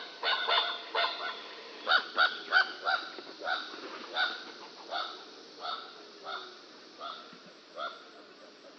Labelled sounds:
Long-billed Crow (Corvus validus)
- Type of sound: call
- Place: Foli, Halmahera, Indonesia
- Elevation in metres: 120
- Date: 2017-07-08 08:00